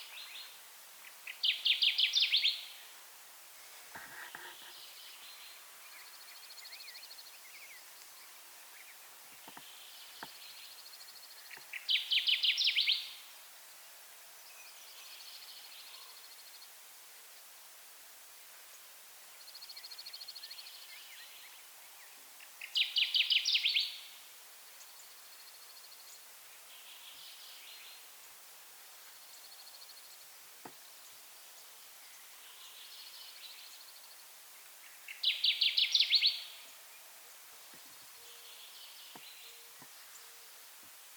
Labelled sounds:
Kirtland's Warbler (Setophaga kirtlandii)
- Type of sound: song